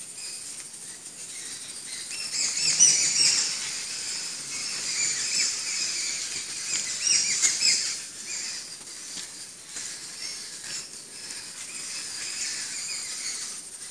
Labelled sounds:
Jungle Babbler (Argya striata)
- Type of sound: call